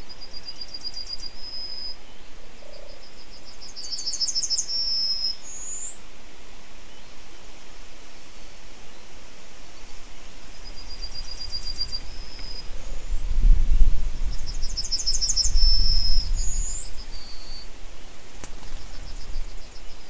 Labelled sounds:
Yellowhammer (Emberiza citrinella)
- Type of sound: song